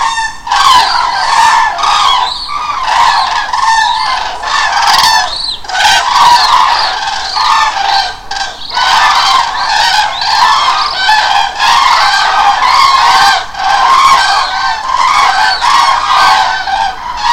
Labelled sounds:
Common Crane (Grus grus)